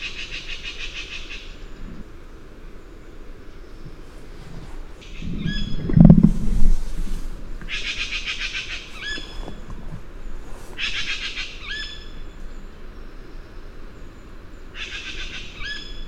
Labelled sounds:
White-winged Magpie (Urocissa whiteheadi)
- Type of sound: call